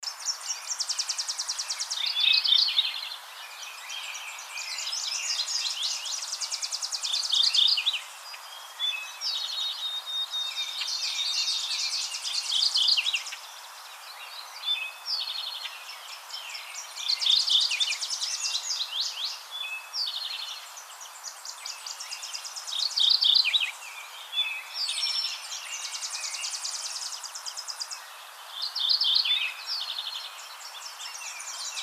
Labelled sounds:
Mourning Warbler (Geothlypis philadelphia)
- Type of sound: call, song
- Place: Elsen's Hill, DuPage County, Illinois, United States
- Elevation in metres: 240
- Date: 2016-05-19 07:08